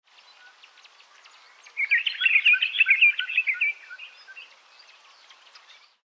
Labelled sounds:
Dark-capped Bulbul (Pycnonotus tricolor)
- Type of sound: song
- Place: Mweya, Queen Elizabeth National Park, Kasese, Western Region, Uganda
- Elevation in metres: 950
- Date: 2015-03-03 13:25